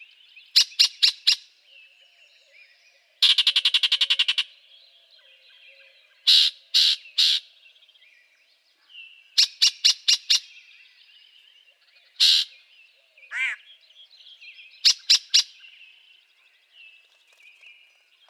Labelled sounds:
Yellow-breasted Chat (Icteria virens)
- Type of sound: dawn song